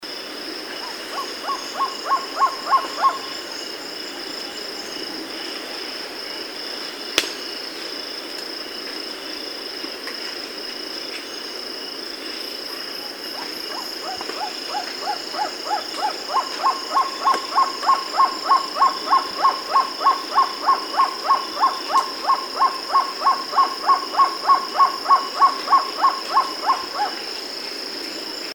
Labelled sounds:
Black-tailed Trogon (Trogon melanurus)
- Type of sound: song
- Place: São Gabriel da Cachoeira, Amazonas, Brazil
- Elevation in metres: 70
- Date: 2004-08-09 10:06